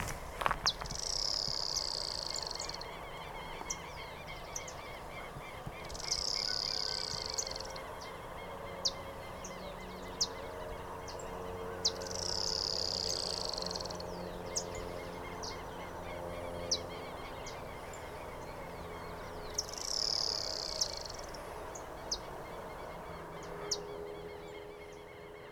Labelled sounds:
Short-billed Canastero (Asthenes baeri)
- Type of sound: song
- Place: Mina Clavero, Córdoba, Argentina
- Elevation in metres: 900
- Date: 2021-10-09 07:00
- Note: Camino a la Gloria a 300mt del Arroyo los Sauces - 2km SO del centro de Mina Clavero Bosque secundario de la eco-región del Espinal/Chaco Seco junto a área rurales